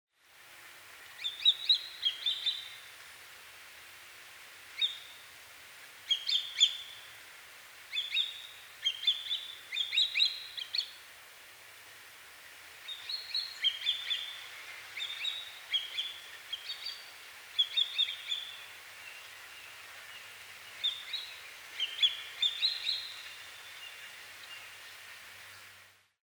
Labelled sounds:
Swallow-tailed Kite (Elanoides forficatus)
- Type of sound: flight call
- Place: River Lakes Conservation Area near Viera, Brevard Co, Florida, United States
- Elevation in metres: 0
- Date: 2014-03-01 09:41